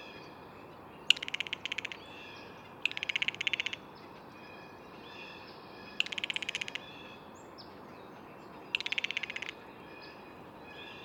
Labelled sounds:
Blue Jay (Cyanocitta cristata)
- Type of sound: call